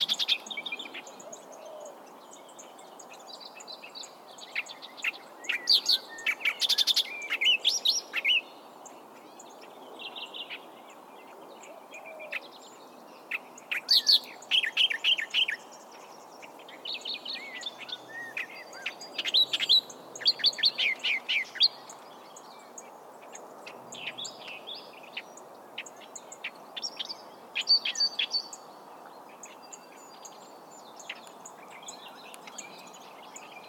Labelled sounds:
Australian Reed Warbler (Acrocephalus australis)
- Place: Jerrabomberra Wetlands Nature Reserve (near Fyshwick), Australian Capital Territory, Australia
- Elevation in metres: 550
- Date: 2023-10-02 09:00